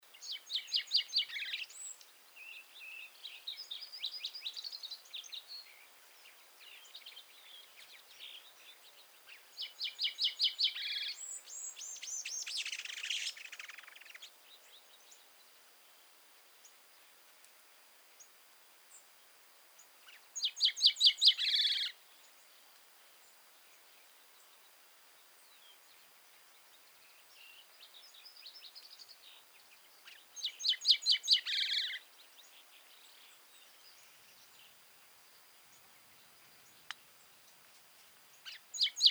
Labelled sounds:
Canyon Towhee (Melozone fusca)
- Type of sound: duet, song
- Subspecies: mesoleuca
- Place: San Bernardino National Wildlife Refuge, Cochise County, Arizona, United States
- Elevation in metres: 1100
- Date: 2010-03-17 08:26
- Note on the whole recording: some of the songs with 'half duets' or other flourishes afterward, which is unusual; have no way to determine if same bird as taped doing similar things two weeks earlier, but possible